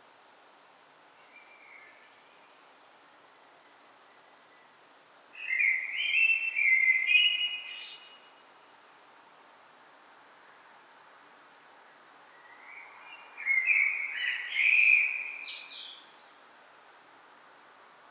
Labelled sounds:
Common Blackbird (Turdus merula)
- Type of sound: song